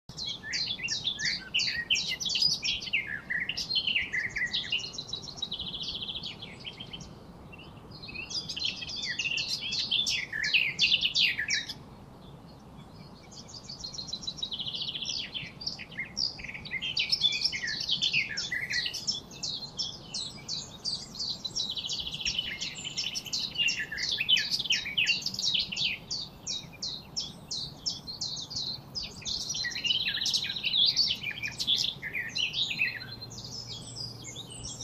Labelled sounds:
Garden Warbler (Sylvia borin)
- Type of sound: song
- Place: Dahme-Spreewald (near Heidesee), Brandenburg, Germany
- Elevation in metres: 40
- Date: 2015-04-27 07:45